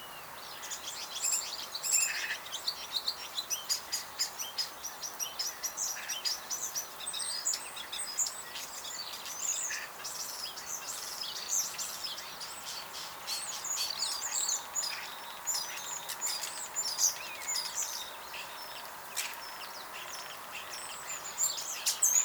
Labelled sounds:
Common Starling (Sturnus vulgaris)